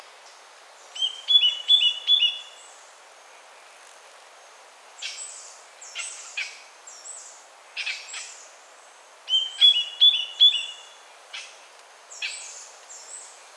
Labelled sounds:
Willis's Antbird (Cercomacroides laeta)
- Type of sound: call, song
- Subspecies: laeta
- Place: Reserva Biologica do Gurupi, Brazil
- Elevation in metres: 190
- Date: 2013-07-08 08:00